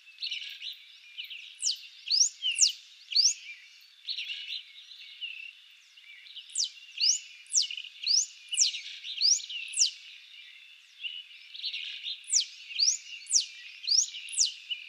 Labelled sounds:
Blue-and-yellow Tanager (Rauenia bonariensis)
- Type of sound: dawn song